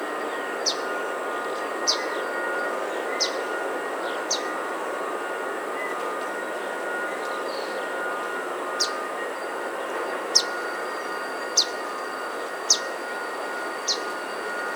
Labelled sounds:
American Yellow Warbler (Setophaga aestiva)
- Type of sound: call
- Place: Ancón (near Panamá), Panamá, Panamá, Panama
- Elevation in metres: 0
- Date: 2019-01-31 17:15